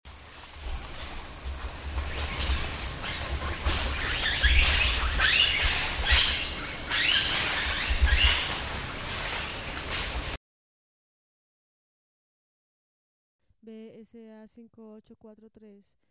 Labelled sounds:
Blue-headed Parrot (Pionus menstruus)
- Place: PNN Chiribiquete, cunaré- Amú, Colombia
- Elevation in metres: 350
- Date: 2001-01-02